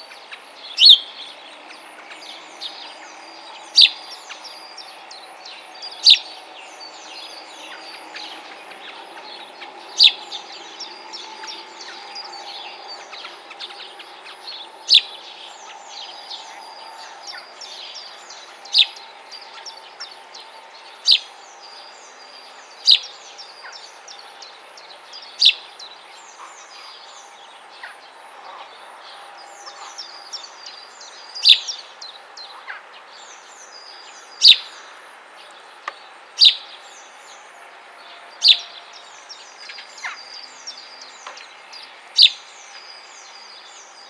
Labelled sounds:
House Sparrow (Passer domesticus)
- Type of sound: call